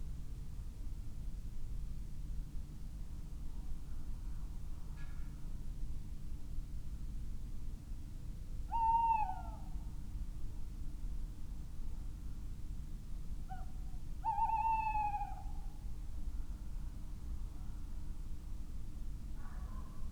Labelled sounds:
Tawny Owl (Strix aluco)